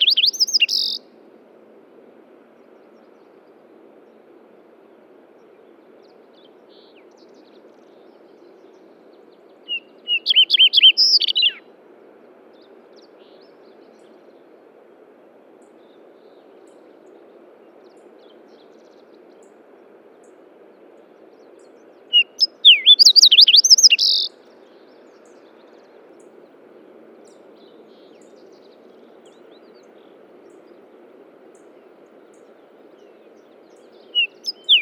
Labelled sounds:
Thick-billed Fox Sparrow (Passerella megarhyncha)
- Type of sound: song